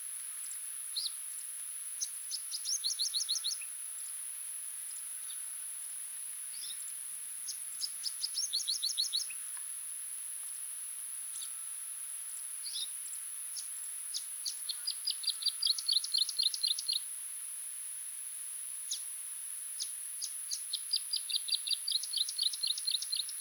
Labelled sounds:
Horsfield's Bush Lark (Mirafra javanica)
- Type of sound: song